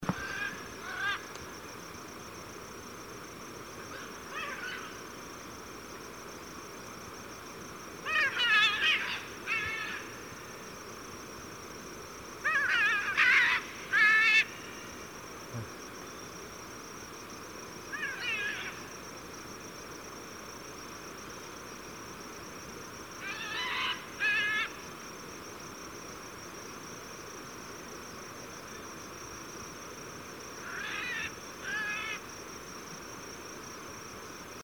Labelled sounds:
Military Macaw (Ara militaris)
- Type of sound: flight call
- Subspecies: militaris
- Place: Napo: 13 km SE San Rafael, Ecuador
- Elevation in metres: 1200
- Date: 1990-11-01